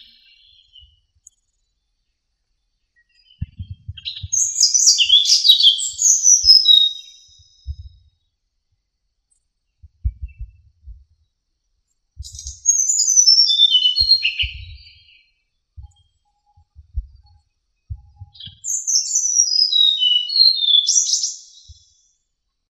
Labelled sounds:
Fulvous-chested Jungle Flycatcher (Cyornis olivaceus)
- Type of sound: song